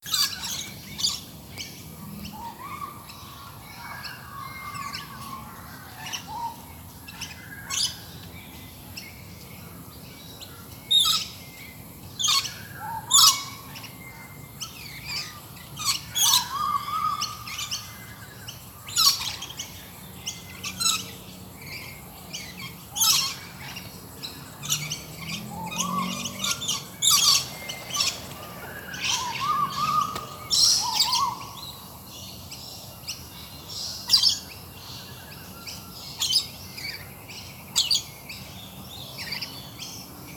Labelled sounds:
Scaly-breasted Lorikeet (Trichoglossus chlorolepidotus)
- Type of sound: call
- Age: adult
- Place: Aspley, Brisbane City, Queensland, Australia
- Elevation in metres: 30
- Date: 2020-12-06 06:20